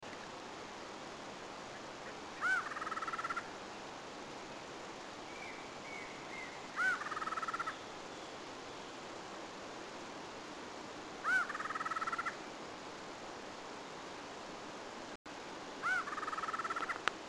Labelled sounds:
Black-crowned Antshrike (Thamnophilus atrinucha)
- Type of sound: call
- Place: Parque Metropolitano, Panama
- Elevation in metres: 30
- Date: 2012-05-13